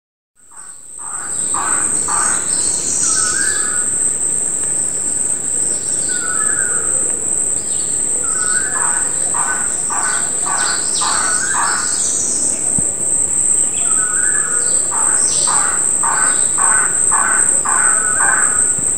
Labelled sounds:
Elegant Trogon (Trogon elegans)
- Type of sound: call
- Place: Paquera, Puntarenas, Costa Rica
- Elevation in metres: 50
- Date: 2016-06-16 14:00